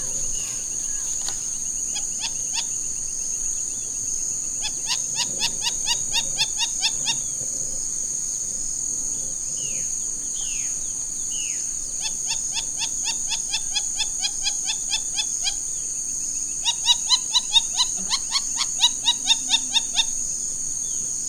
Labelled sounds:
Wattled Jacana (Jacana jacana)
- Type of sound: call, song
- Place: Laguna del Guio, Morelia, Caquetá, Colombia
- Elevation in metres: 260
- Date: 2023-05-30 06:30